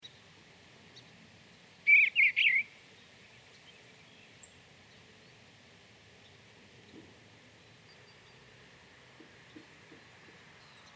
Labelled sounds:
Eastern Bluebird (Sialia sialis)
- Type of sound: song
- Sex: male
- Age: adult
- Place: Woodmont Orchard Hollis, Hillsborough County, New Hampshire, United States
- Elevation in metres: 120
- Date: 2020-06-05 10:00